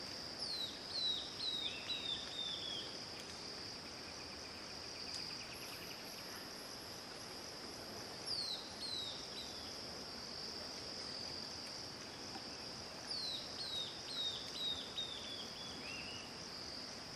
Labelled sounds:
Dusky-capped Woodcreeper (Lepidocolaptes fuscicapillus)
- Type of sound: song
- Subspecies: layardi
- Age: adult
- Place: Trilha do rio - Flona de Carajás - Parauapebas, Pará, Brazil
- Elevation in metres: 150
- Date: 2023-09-07 8:13
- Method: in the hand